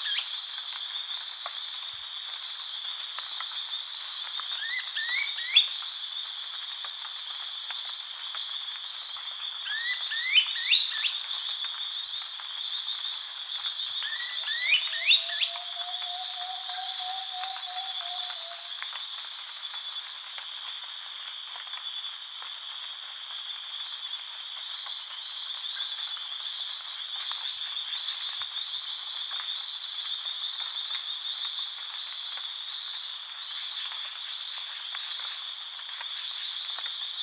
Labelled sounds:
Grey-throated Leaftosser (Sclerurus albigularis)
- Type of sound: song